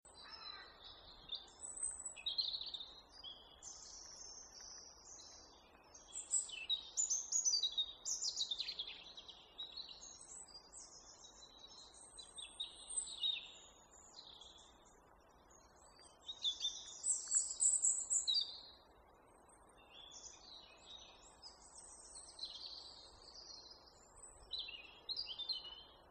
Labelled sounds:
European Robin (Erithacus rubecula)
- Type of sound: song
- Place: Margem do Rio Minho, Vila Nova de Cerveira, Viana do Castelo, Portugal
- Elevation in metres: 0
- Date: 2019-02-02 11:30